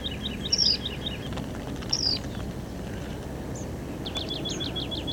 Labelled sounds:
Corn Bunting (Emberiza calandra)
- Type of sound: call, flight call
- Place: Arrondissement de Tulle (near Lagarde-Marc-la-Tour), Corrèze, Nouvelle-Aquitaine, France
- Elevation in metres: 500
- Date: 2022-10-04 11:00
- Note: Si quelqu'un a une idée pour les deux premiers cris de contact? Merci d'avance